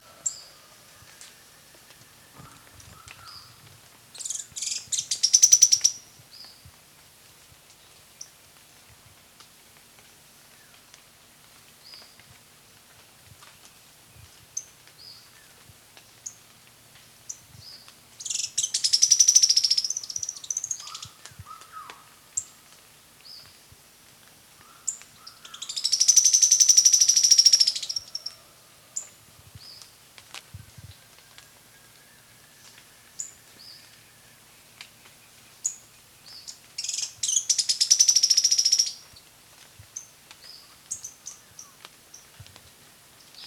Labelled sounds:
Sharp-billed Treehunter (Heliobletus contaminatus)
- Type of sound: song
- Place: Intervales National Park, Sao Paulo, Brazil
- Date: 2004-08-07 07:00
- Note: ID certainty 100%. (Archiv. tape 332 side B track 8 seq. B)